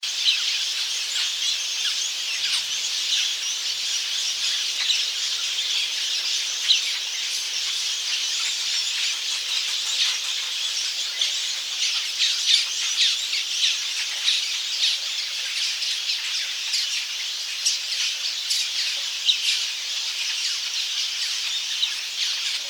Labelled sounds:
Tricolored Blackbird (Agelaius tricolor)
- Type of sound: call, colony
- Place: Rd 25, Yolo County, California, United States
- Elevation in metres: 10
- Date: 2018-07-03 17:00